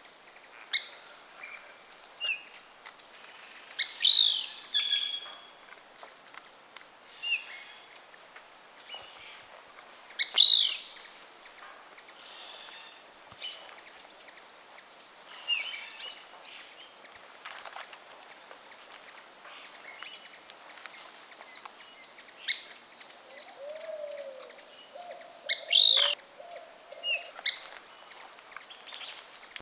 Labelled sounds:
Couch's Kingbird (Tyrannus couchii)